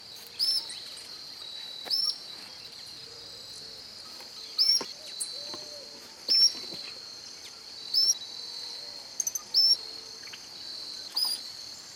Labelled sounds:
Yellow-olive Flatbill (Tolmomyias sulphurescens)
- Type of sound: call
- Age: adult
- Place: Caturaí-Goiás Rio dos peixes, Brazil
- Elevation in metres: 700
- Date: 2023-05-07 8:09
- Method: in the hand